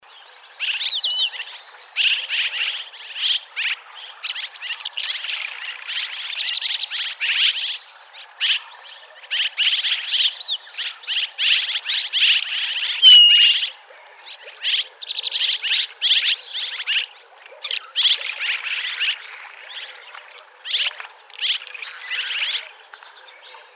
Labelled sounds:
Greater Striped Swallow (Cecropis cucullata)
- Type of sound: song
- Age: adult
- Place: Dihlabeng Local Municipality (near Paul Roux), Thabo Mofutsanyane, Free State, South Africa
- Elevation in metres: 1700
- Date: 2004-02-26 09:00